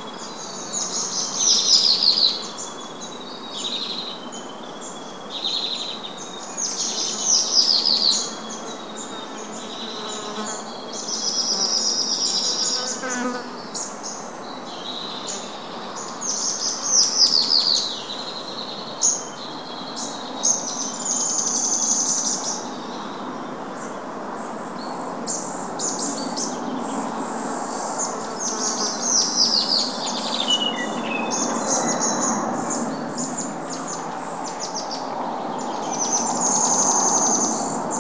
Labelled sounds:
Whitehead (Mohoua albicilla)
- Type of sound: call